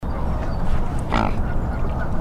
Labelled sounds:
Mute Swan (Cygnus olor)
- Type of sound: call, grunt
- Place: Fishers Green, Lea Valley Park, United Kingdom
- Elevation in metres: 20
- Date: 2014-02-12 14:30